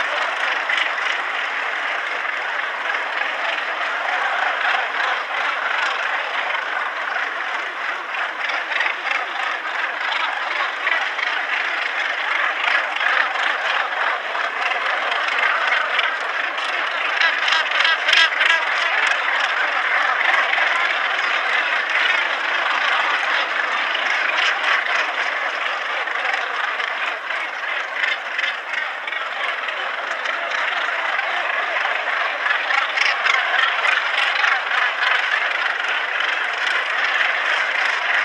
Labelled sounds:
Northern Gannet (Morus bassanus)
- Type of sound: call